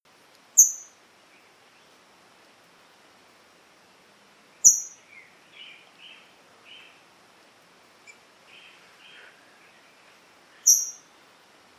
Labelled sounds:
Green-winged Saltator (Saltator similis)
- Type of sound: call
- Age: adult
- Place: Resende, Rio de Janeiro, Brazil
- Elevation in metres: 800
- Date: 2021-09-23 14:04